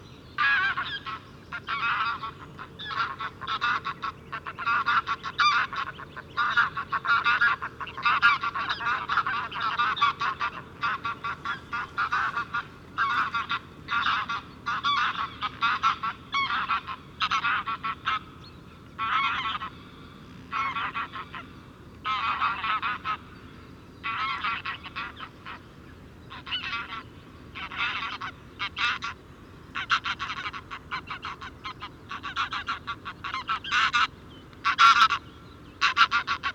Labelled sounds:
Greylag Goose (Anser anser)
- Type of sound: flight call
- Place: Rødbyhavn, Denmark
- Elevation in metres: 0
- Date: 2009-05-02 07:41
- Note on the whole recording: Local flight